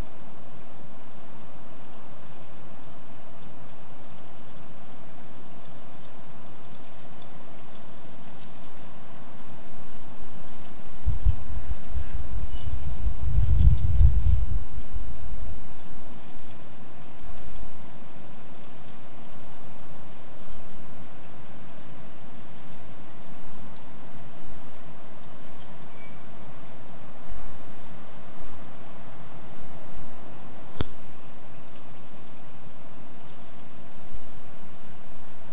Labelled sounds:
Tawny Owl (Strix aluco)